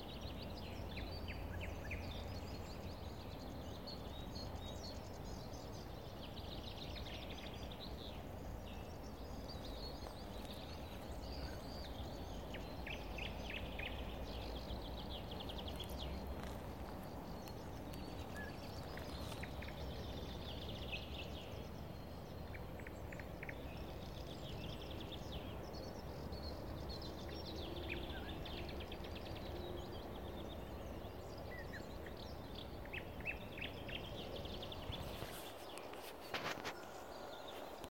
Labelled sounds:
Thrush Nightingale (Luscinia luscinia)
- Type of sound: song